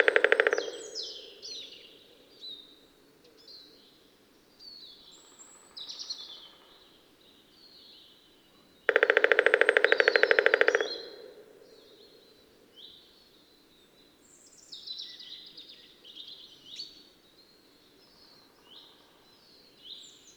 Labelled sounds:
Eurasian Three-toed Woodpecker (Picoides tridactylus)
- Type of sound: drumming